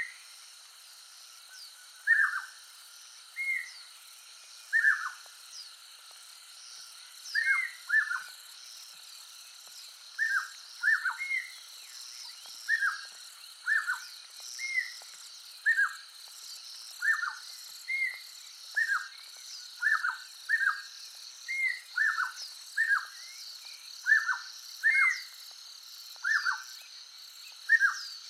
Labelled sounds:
Grey-sided Scimitar Babbler (Erythrogenys swinhoei)
- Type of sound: call